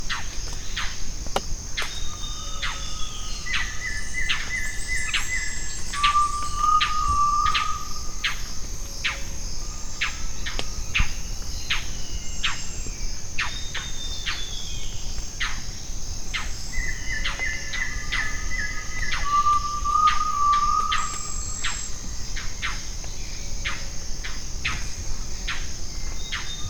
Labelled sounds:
Chestnut-crowned Foliage-gleaner (Automolus rufipileatus)
- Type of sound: call
- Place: Los Amigos research station, Peru
- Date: 2007-11-26 05:43
- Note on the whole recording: Habitat: Vine-tangled bamboo. Weather: ?. Perch height: 5m. Distance to observer: 4m. Id-ed by: Voice+sight. Sex of main vocalizer: ?. Number vocalizing: 2